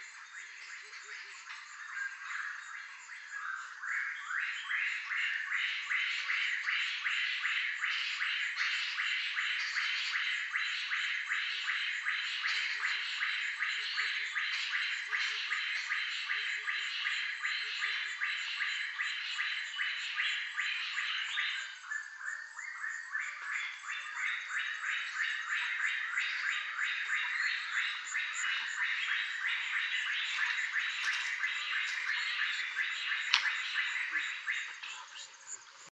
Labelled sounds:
Stone Partridge (Ptilopachus petrosus)
- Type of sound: song